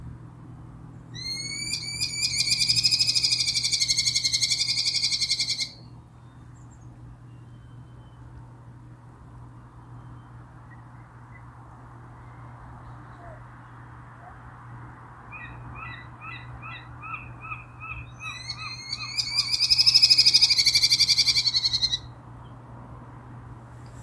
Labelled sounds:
Merlin (Falco columbarius)
- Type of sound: alarm call
- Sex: male
- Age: adult
- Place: Above Utsalady Historic Park, United States
- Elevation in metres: -10
- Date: 2022-12-31 16:00
- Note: spotted along beach, merlin perched way up high